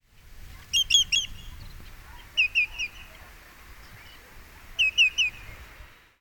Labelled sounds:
Common Greenshank (Tringa nebularia)
- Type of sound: alarm call, flight call
- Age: adult
- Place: Bay of Cádiz (near Poblado de Sancti Petri), Cádiz, Andalucía, Spain
- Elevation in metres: 10
- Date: 2024-01-16 09:30